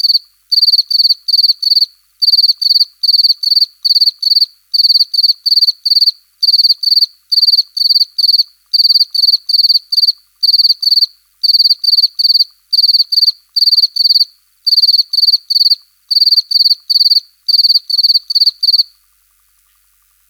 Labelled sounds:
Teleogryllus mitratus
- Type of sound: calling song